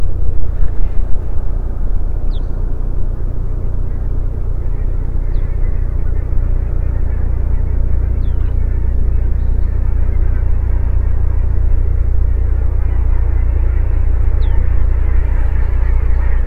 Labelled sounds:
Lapland Longspur (Calcarius lapponicus)
- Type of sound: flight call
- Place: Tzummarum, Waadhoeke, Friesland, Netherlands
- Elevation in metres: 0
- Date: 2023-11-22 08:30
- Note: Hi birders, I hesitate between Lapland and Snow Bunting. When I had to choose: Lapland Bunting. Thanks for helping!